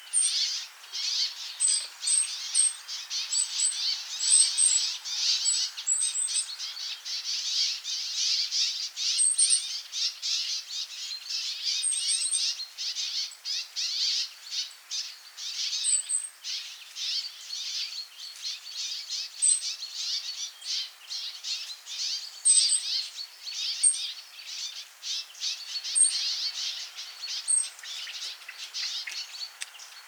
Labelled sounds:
Brambling (Fringilla montifringilla)
- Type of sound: call
- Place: Armorique Natural Regional Park (near Ouessant), Finistère, Bretagne, France
- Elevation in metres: 30
- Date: 2021-11-11 08:00